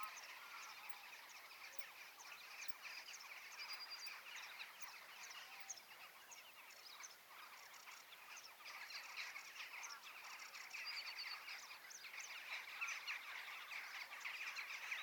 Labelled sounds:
Western Jackdaw (Coloeus monedula)
- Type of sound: flight call